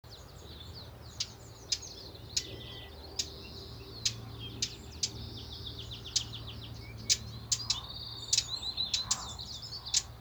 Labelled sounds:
Eurasian Blackcap (Sylvia atricapilla)
- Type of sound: call
- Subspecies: gularis
- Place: Fajã de Baixo, Açores, Portugal
- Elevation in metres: 70
- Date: 2019-03-16 08:00